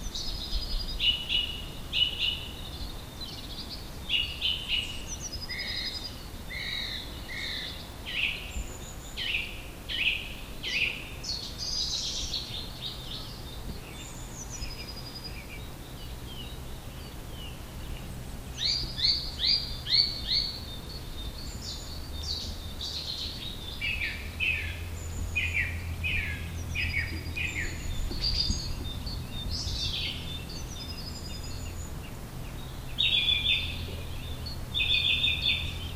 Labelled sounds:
Song Thrush (Turdus philomelos)
- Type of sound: song